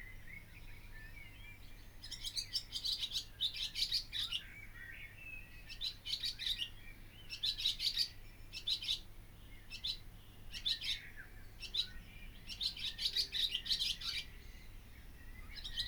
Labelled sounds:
Barn Swallow (Hirundo rustica)
- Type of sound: song